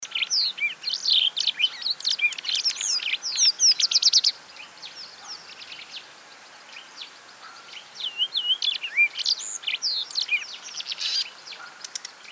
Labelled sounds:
Brimstone Canary (Crithagra sulphurata)
- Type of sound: song
- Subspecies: sharpii
- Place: Kijabe, Kenya
- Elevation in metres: 2000
- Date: 2018-11-29 09:23